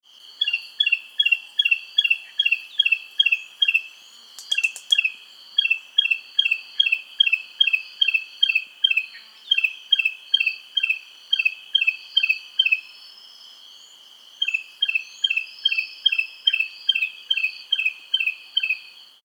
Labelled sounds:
Stierling's Wren-Warbler (Calamonastes stierlingi)
- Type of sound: song
- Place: Kasanka National Park, Zambia
- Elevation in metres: 1200
- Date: 2020-03-05